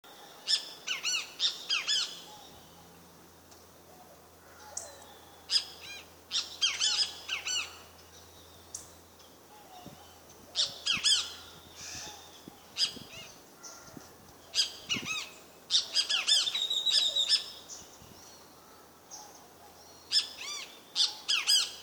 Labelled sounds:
Great Kiskadee (Pitangus sulphuratus)
- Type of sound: call
- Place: Col. Universidad, San Pedro Sula, Cortés, Honduras
- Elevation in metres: 80
- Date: 2015-01-02 08:30